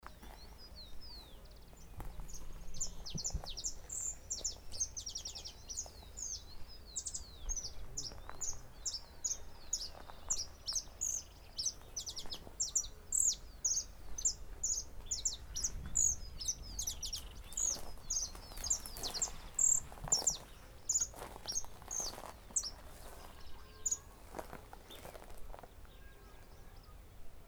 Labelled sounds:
Saffron Finch (Sicalis flaveola)
- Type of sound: song
- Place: Reserva Pedro Luro, Toay, La Pampa, Argentina
- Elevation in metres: 70
- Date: 2011-11-13